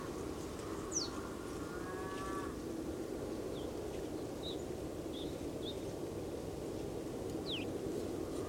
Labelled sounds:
Common Reed Bunting (Emberiza schoeniclus)
- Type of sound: call
- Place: Genêts, Manche, Normandie, France
- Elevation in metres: 10
- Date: 2022-01-13 16:30